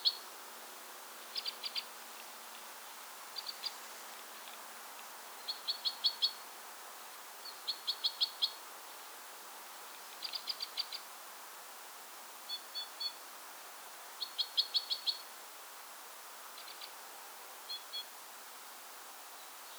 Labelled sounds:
Two-barred Crossbill (Loxia leucoptera)
- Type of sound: call